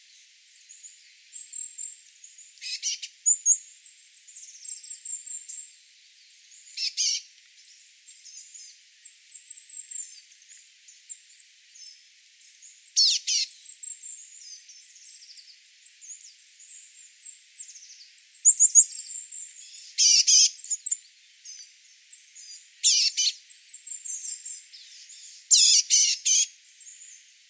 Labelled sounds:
Coal Tit (Periparus ater)
- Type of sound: alarm call, call
- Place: Arette, Pyrénées-Atlantiques, Aquitaine, France
- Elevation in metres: 1300
- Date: 2013-10-02 16:00
- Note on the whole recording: The recording corresponds to a bird calling while approaching me until 1.5 m, since the top of a fir tree. Simple curiosity or aggressive attitude?